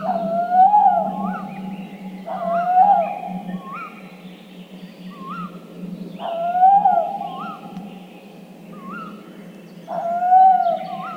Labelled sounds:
Tawny Owl (Strix aluco)